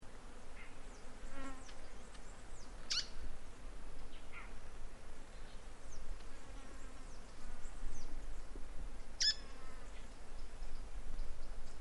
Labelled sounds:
Grey-and-white Tyrannulet (Pseudelaenia leucospodia)
- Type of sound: call
- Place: Chaparri Lodge, Lambayeque, Peru
- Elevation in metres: 440
- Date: 2011-05-09 09:55
- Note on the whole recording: Varied pip notes given while foraging through acacia-like trees, 7-8m from my position